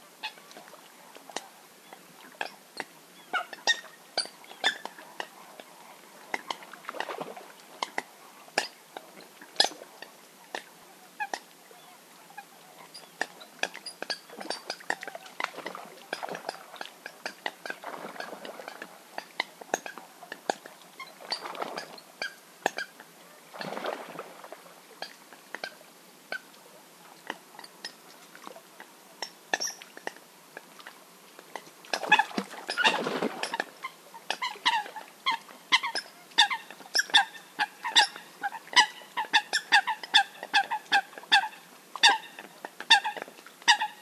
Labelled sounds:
Eurasian Coot (Fulica atra)
- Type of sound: call